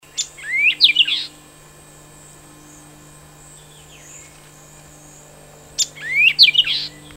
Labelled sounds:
White-eyed Vireo (Vireo griseus)
- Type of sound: song
- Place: Lake Wales Ridge State Forest, Polk Co., Florida, United States
- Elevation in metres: 30
- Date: 2013-04-13 13:00